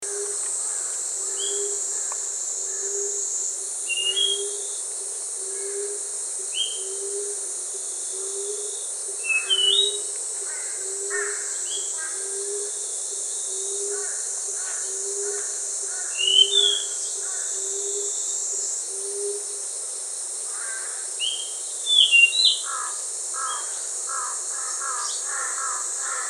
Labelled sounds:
Ryukyu Flycatcher (Ficedula owstoni)
- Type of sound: song
- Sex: male
- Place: Ishigaki, Okinawa Prefecture, Japan
- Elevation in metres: 90
- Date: 2013-06-12 08:28
- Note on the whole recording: Sometimes split as Ficedula owstoni Ryukyu (or Owston's) Flycatcher. Singing from understory in deciduous woodland valley close to a small stream